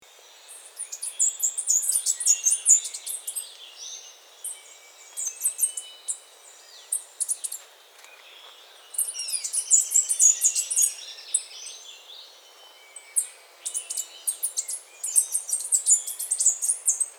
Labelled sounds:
Black-cheeked Warbler (Basileuterus melanogenys)
- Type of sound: song?
- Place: Sendero Los Quetzales, Chiriqui Province, Panama
- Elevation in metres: 2300
- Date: 2009-03-22 09:00